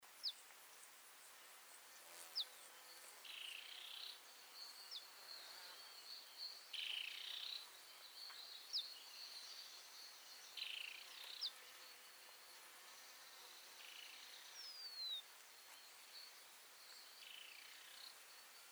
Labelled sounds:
Rufous-collared Sparrow (Zonotrichia capensis)
- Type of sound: call, song
- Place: Canchaque, Peru
- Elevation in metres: 1300
- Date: 2014-06-17 13:00
- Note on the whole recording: Natural calls and songs from a bird at edge of weedy field with bamboo beside it. Barry Walker playing Myrmeciza griseiceps in the background